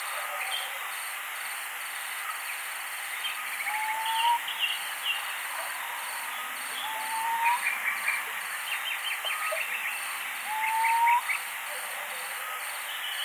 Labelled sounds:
Little Owl (Athene noctua)
- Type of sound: alarm call, call
- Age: adult
- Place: Hotel El Horcajo (near Montecorto), Málaga, Andalusia, Spain
- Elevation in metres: 440
- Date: 2023-04-21 21:00
- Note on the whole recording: Overrnight recording near the hotel with droprig tied in large tree. Little owl, scops owl, tawny owl and bubo bubo present during the night in the valley